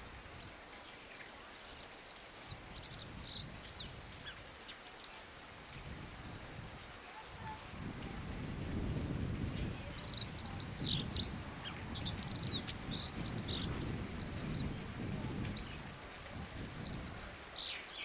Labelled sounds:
Radde's Accentor (Prunella ocularis)